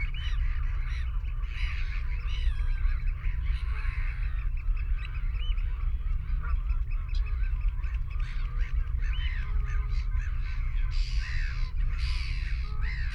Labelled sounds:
Black-headed Gull (Chroicocephalus ridibundus)
- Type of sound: call